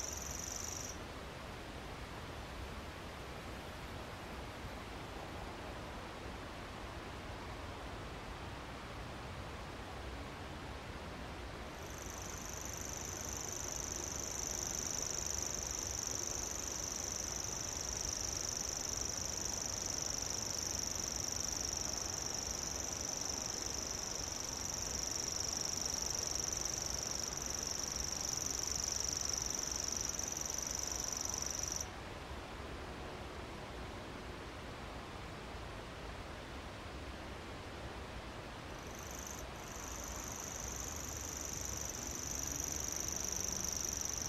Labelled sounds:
Common Grasshopper Warbler (Locustella naevia)
- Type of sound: song